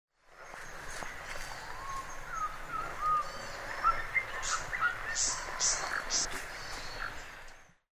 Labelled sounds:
Madagascar Green Pigeon (Treron australis)
- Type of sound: song
- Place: Ankarafantsika NP, Mahajanga, Madagascar
- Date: 2012-10-11 06:00